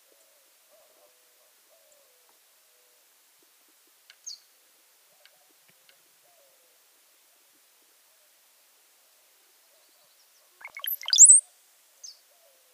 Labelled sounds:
Brown-headed Cowbird (Molothrus ater)
- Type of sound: song